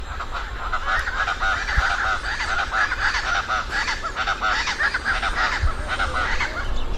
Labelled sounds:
Speckled Chachalaca (Ortalis guttata)
- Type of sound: song?
- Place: Juan Guerra, San Martin, Peru
- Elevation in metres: 350
- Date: 2006-10-27 08:00
- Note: and this went on, as you know, for quite some time!